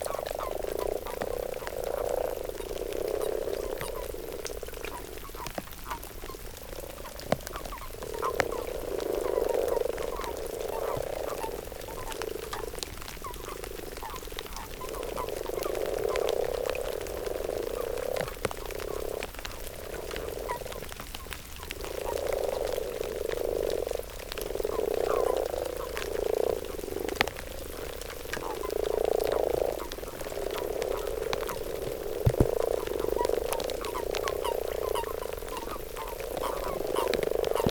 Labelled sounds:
Common Frog (Rana temporaria)
- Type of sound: advertisement call